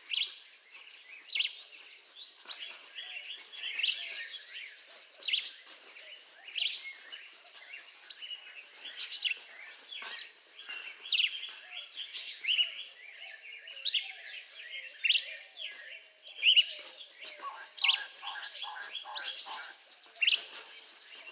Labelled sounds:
Yellow-green Vireo (Vireo flavoviridis)
- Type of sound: song